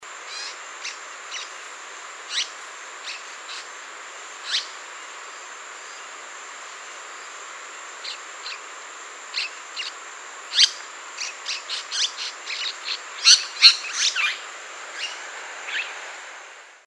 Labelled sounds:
Bald Parrot (Pyrilia aurantiocephala)
- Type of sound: call
- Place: Pousada Thaimaçu. Rio São Benedito, Brazil
- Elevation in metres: 180
- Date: 2003-04-08 16:57
- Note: Secondary growth beside river. Natural calls by four birds feeding and then as they flew off